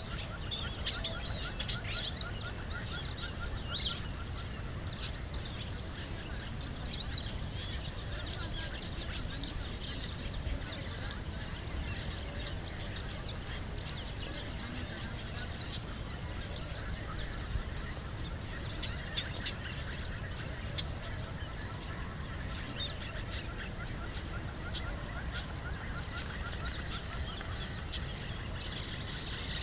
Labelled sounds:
Pygmy Sunbird (Hedydipna platura)